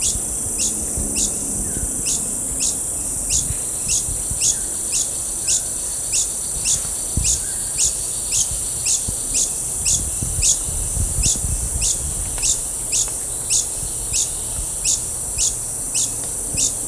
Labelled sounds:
Long-billed Hermit (Phaethornis longirostris)
- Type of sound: song